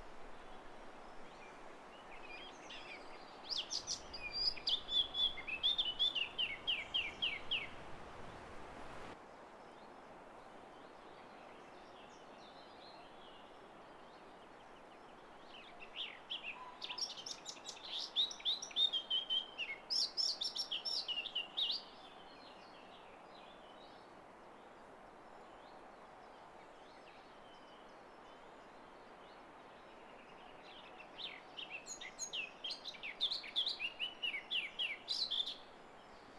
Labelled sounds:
Eurasian Blackcap (Sylvia atricapilla)